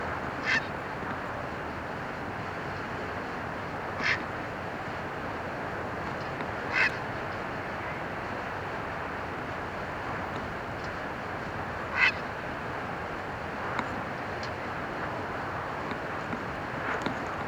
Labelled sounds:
Grey Heron (Ardea cinerea)
- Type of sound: nocturnal flight call
- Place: Cost ar Reun, Ouessant, Finistère, Bretagne, France
- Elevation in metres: 20
- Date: 2019-09-22 02:00